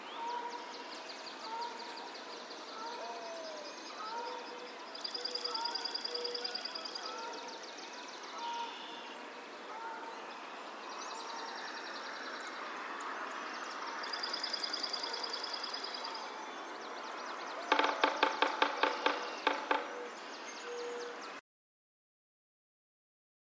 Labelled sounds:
Yellow-bellied Sapsucker (Sphyrapicus varius)
- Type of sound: drumming